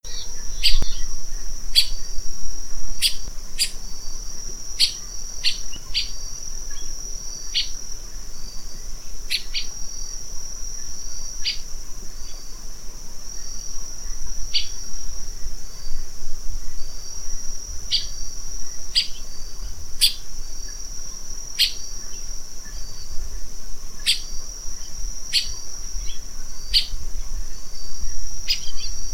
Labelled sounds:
Silver-beaked Tanager (Ramphocelus carbo)
- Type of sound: song
- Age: adult
- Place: Santa Rita do Novo Destino, Goiás, Chácara Jayrson, Brazil
- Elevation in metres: 500
- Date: 2020-12-31 6:03